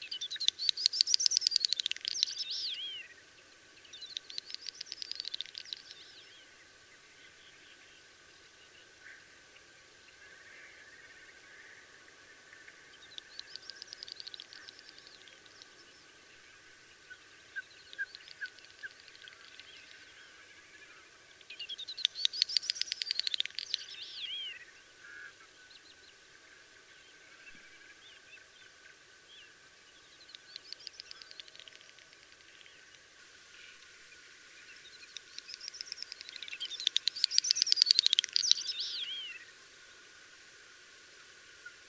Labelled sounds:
Great Snipe (Gallinago media)
- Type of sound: song